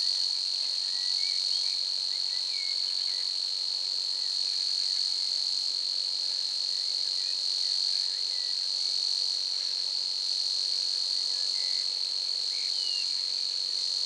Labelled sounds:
Savi's Warbler (Locustella luscinioides)